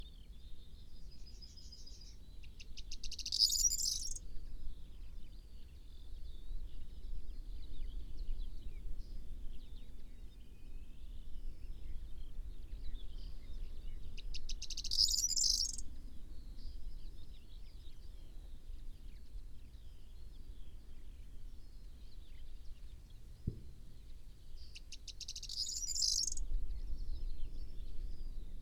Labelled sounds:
Corn Bunting (Emberiza calandra)
- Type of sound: song
- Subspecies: calandra
- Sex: male
- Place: Ryedale District (near Helperthorpe), North Yorkshire, England, United Kingdom
- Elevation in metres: 90
- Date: 2015-05-15 07:02